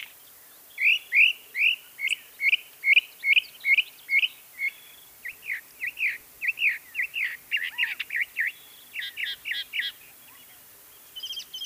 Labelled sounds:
Northern Mockingbird (Mimus polyglottos)